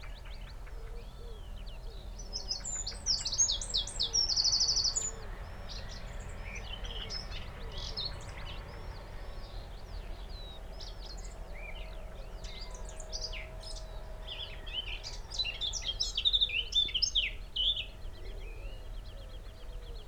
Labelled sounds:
Eurasian Blackcap (Sylvia atricapilla)
- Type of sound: song